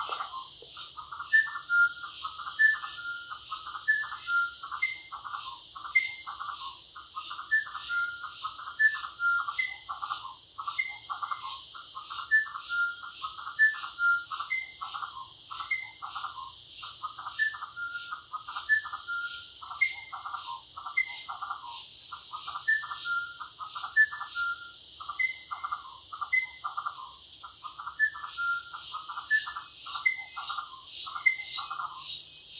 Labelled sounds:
Song Wren (Cyphorhinus phaeocephalus)
- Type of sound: call, duet, song
- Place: San Carlos, Provincia de Alajuela, Costa Rica
- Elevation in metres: 550
- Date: 2021-09-12 11:00